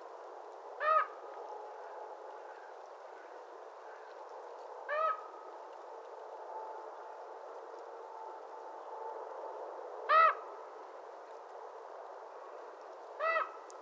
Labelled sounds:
Northern Raven (Corvus corax)